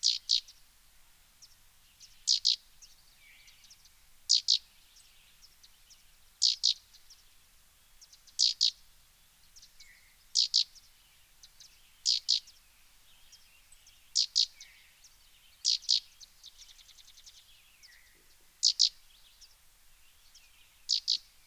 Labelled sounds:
Sedge Wren (Cistothorus stellaris)
- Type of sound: call